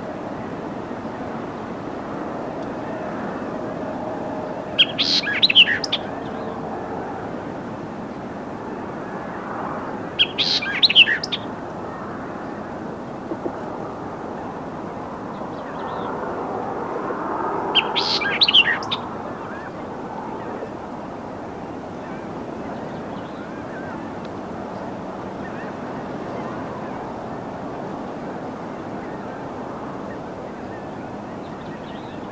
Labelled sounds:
White-eyed Vireo (Vireo griseus)
- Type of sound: song